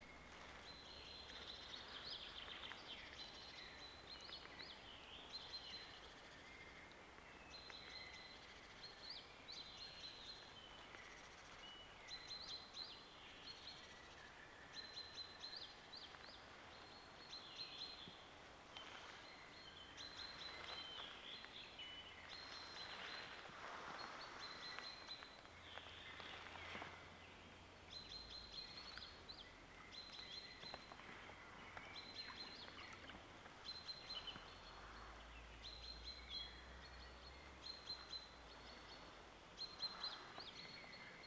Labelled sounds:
Great Tit (Parus major)
- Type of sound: call
- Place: Gornomariyskiy rayon, Mari El Republic, Russian Federation
- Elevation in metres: 80
- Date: 2013-04-26 19:00
- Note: A typical phrase taiga population, immitation of Dusky Warbler(Phylloscopus fuscatus) song